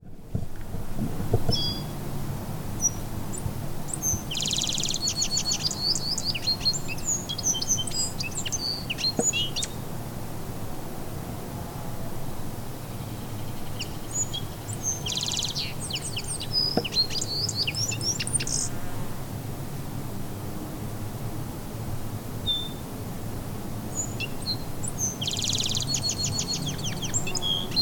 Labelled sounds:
Corsican Finch (Carduelis corsicana)
- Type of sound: call, song
- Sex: male
- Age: adult
- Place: Arrondissement d'Ajaccio (near Évisa), Corse-du-Sud, Corsica, France
- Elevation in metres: 1400
- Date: 2022-05-24 12:30
- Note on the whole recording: Recorded with a Sennheiser ME66 microphone and its windscreen and a Tascam DR-44WL. 100Hz high-pass filter. About 10 meters from the bird, singing and calling at the top of a pine